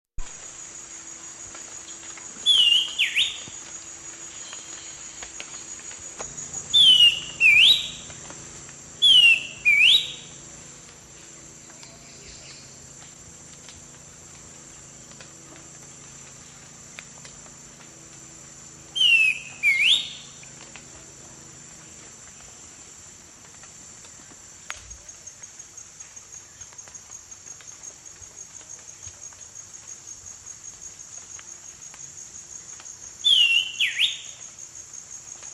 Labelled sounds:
Varzea Schiffornis (Schiffornis major)
- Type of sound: song
- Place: Near Mishana Village, Peru
- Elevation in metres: 100
- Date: 2006-01-23
- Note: Varzea